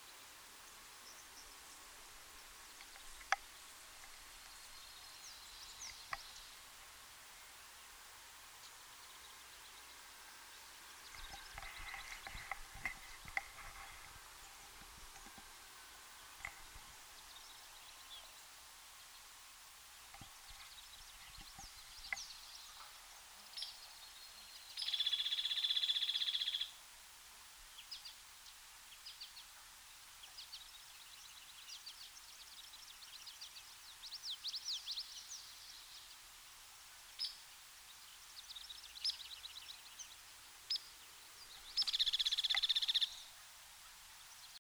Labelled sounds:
Hairy Woodpecker (Leuconotopicus villosus)
- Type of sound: call